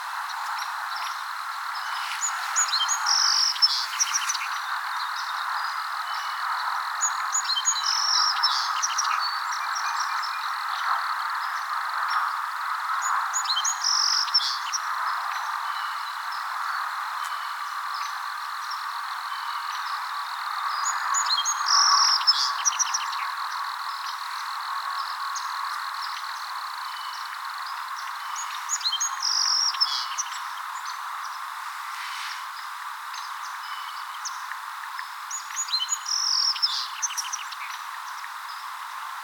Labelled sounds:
Song Sparrow (Melospiza melodia)
- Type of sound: song